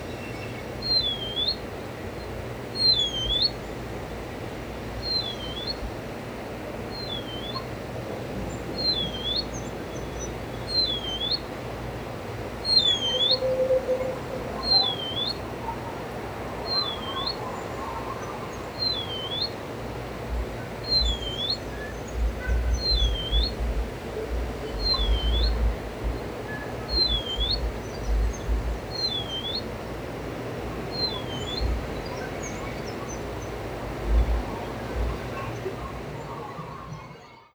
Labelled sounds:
Band-winged Nightjar (Systellura longirostris)
- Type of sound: song
- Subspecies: longirostris
- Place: Jardim Icaraí, Niterói, Rio de Janeiro, Brazil
- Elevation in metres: 0
- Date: 2022-08-17 05:25